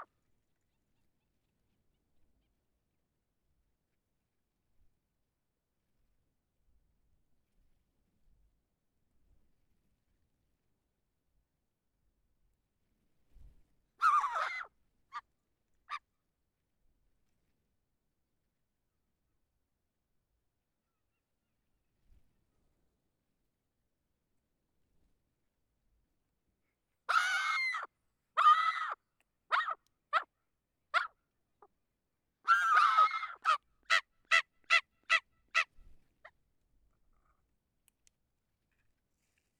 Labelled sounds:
Brown Skua (Stercorarius antarcticus)